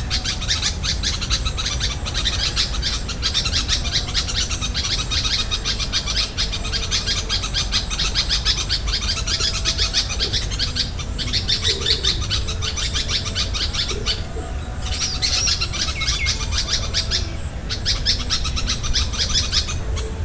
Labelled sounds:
Red-vented Bulbul (Pycnonotus cafer)
- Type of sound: call